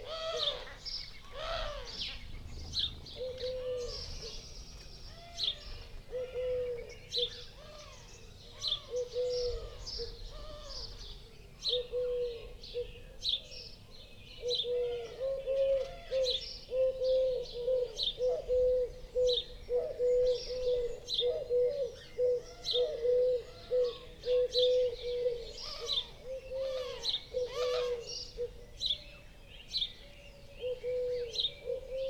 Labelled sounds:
Eurasian Collared Dove (Streptopelia decaocto)